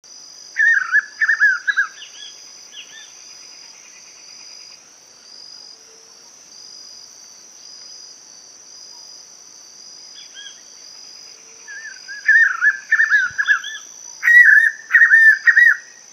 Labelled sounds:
Caatinga Puffbird (Nystalus maculatus)
- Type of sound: song
- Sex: female, male
- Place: Santa Rita do Novo Destino, Goiás, Chácara Jayrson, Brazil
- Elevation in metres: 500
- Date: 2018-04-29 8:12